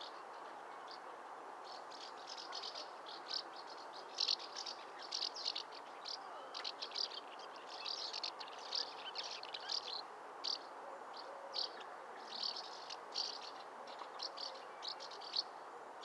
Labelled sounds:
Common House Martin (Delichon urbicum)
- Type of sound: flight call